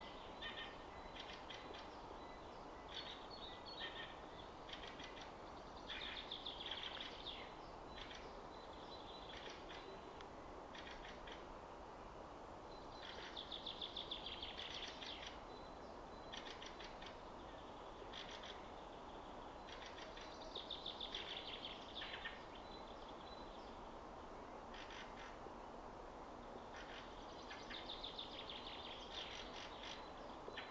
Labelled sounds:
Fieldfare (Turdus pilaris)
- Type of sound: call, song
- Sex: male
- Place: Cheboksary, gorod Cheboksary, Chuvashia, Russian Federation
- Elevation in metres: 170
- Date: 2013-04-15 08:30